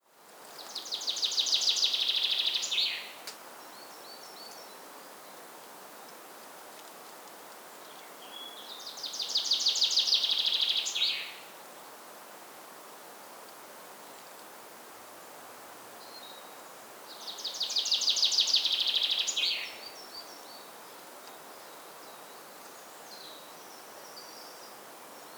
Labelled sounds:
Common Chaffinch (Fringilla coelebs)
- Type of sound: song
- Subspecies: coelebs
- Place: Fridefont, Cantal, Auvergne Rhône-Alpes, France
- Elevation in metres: 800
- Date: 2016-04-10 13:15